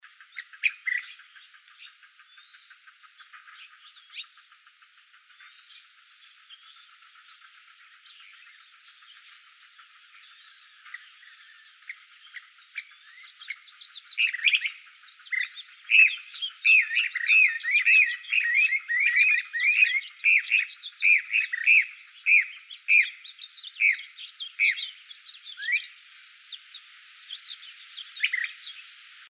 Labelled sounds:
Brown-crested Flycatcher (Myiarchus tyrannulus)
- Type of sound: call, duet
- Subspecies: magister
- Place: Portal, Arizona, United States
- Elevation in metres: 1400
- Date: 2012-07-12 09:54
- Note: calls and then duet by pair